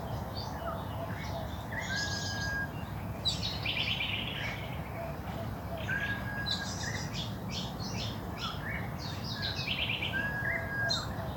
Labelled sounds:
Mangrove Robin (Peneothello pulverulenta)
- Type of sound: song